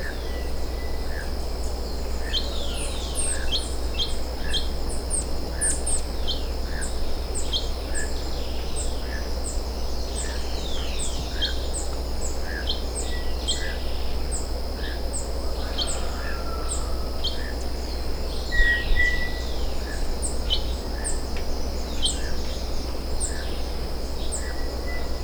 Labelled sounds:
Choco Tyrannulet (Zimmerius albigularis)
- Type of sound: call
- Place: Distrito Metropolitano de Quito, Pichincha, Parroquia Nanegalito, Nueva Granada, Hacienda Los Yumbos, Ecuador
- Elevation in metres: 1600
- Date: 2024-03-24 06:28